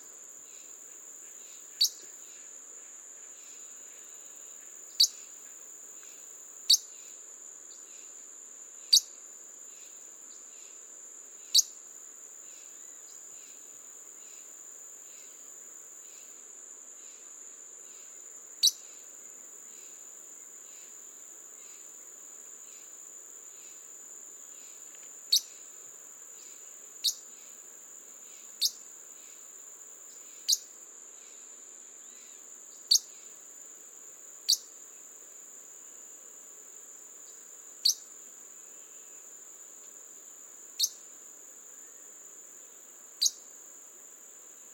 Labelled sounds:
Yellow-lored Tody-Flycatcher (Todirostrum poliocephalum)
- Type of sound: call
- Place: Boa Nova wet forest, Bahia, Brazil
- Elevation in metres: 800
- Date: 2017-03-15 15:30